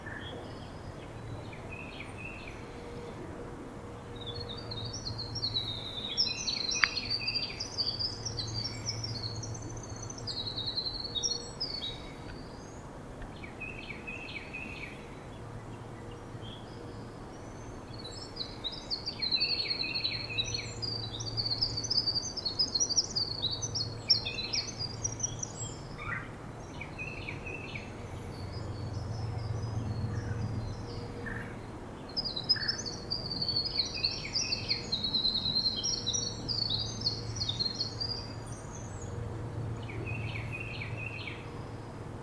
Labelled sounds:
Winter Wren (Troglodytes hiemalis)
- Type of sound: call, song
- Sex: male
- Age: adult
- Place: Miami Township (near North Bend), Hamilton County, Ohio, United States
- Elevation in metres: 160
- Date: 2022-03-23 08:39
- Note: Two birds foraging among debris and fallen logs and branches, at least one singing